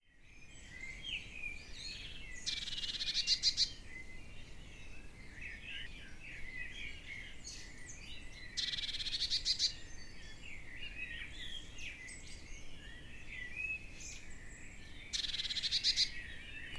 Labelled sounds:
Eurasian Blue Tit (Cyanistes caeruleus)
- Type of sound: call
- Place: Bangor, North Down, Northern Ireland, United Kingdom
- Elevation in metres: 30
- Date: 2014-04-30 05:30
- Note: This conversational note of Blue Tit is an almost constant refrain and can be heard virtually throughout the year. Like most songbirds, sound is uttered least during moult: so the call may be less frequent at such times. The vocalisation is a purring trill that, by way of analogy, strikes me as a kind of 'revving'. The burst [at 0:02, 0:08 and 0:15] when you listen carefully (and also look at the sonogram) rises subtly and, towards the end, also slightly decelerates. Once those two nuances are registered, the pattern becomes fairly easy to recognize. Such minor details help distinguish the 'revving' of Blue Tit from that of Great Tit [XC202429], which is flat and uniform throughout. Moreover, there is a cheery, almost perky quality, in the delivery from Blue Tit. Another recording featuring revving from both Blue Tit and Great Tit is XC202479